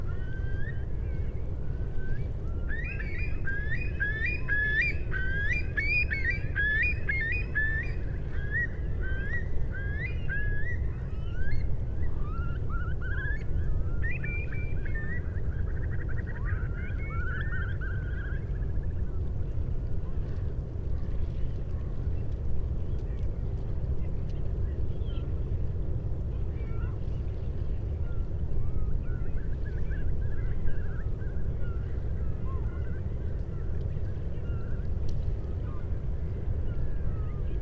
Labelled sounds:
Eurasian Curlew (Numenius arquata)
- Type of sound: call, flight call
- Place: Budle Bay, Northumberland, England, United Kingdom
- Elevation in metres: 0
- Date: 2019-11-05 16:01